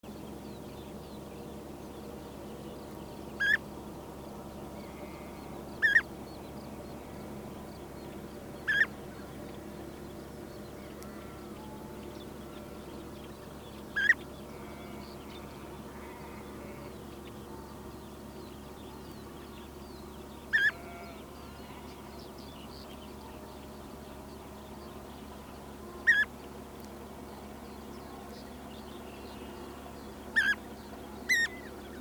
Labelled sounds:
European Bee-eater (Merops apiaster)
- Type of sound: call
- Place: Jizzakh District, Jizzakh Province, Uzbekistan
- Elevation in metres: 300
- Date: 2014-05-07 06:00